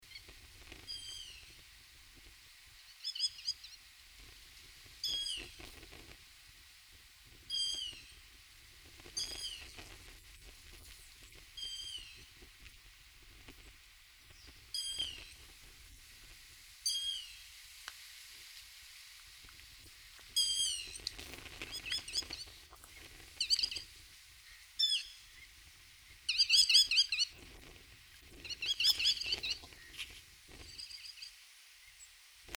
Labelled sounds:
Yellow-wattled Lapwing (Vanellus malabaricus)
- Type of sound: call, flight call
- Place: Cabo-de-Rama, South Goa, Goa, India
- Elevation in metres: 40
- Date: 2015-06-28 11:30